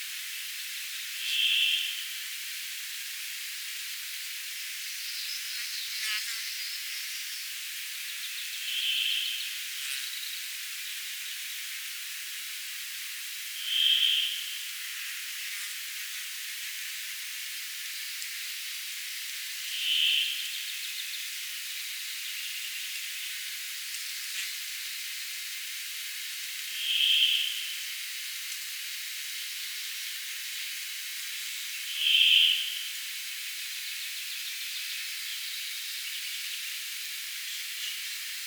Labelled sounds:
Brambling (Fringilla montifringilla)
- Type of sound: call